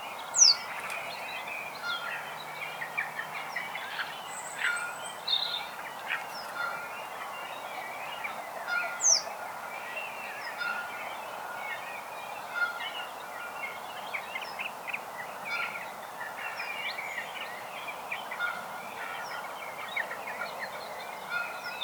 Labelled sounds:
Common Reed Bunting (Emberiza schoeniclus)
- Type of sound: call